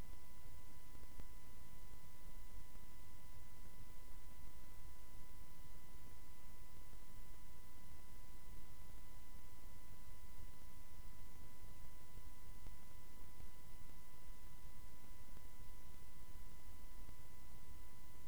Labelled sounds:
Chorthippus binotatus
- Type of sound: calling song